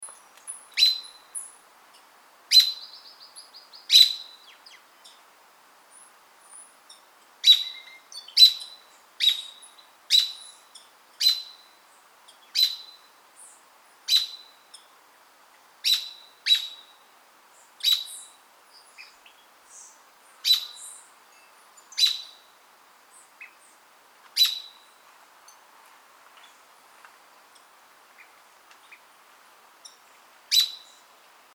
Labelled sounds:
Zeledon's Antbird (Percnostola zeledoni)
- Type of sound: call
- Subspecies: zeledoni
- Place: San Gerardo Biological Station, Guanacaste, Costa Rica
- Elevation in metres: 1200
- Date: 2019-02-07